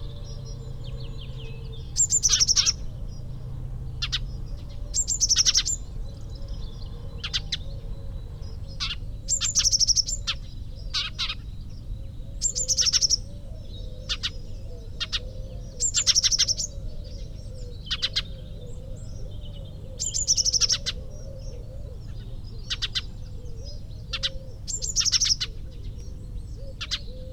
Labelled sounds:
Eurasian Tree Sparrow (Passer montanus)
- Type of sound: call